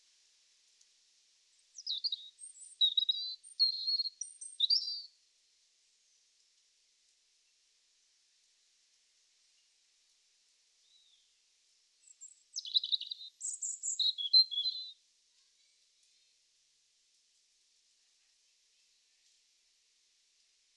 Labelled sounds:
European Robin (Erithacus rubecula)
- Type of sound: song
- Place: Botanical Garden (near Nantes), Loire-Atlantique, Pays de la Loire, France
- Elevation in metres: 10
- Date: 2024-01-19 08:48